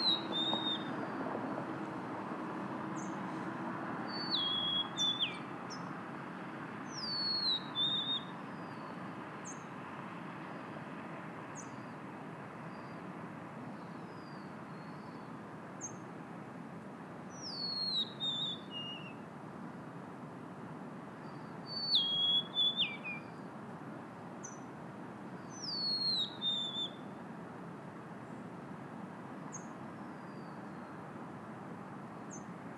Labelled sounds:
Golden-crowned Sparrow (Zonotrichia atricapilla)
- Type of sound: song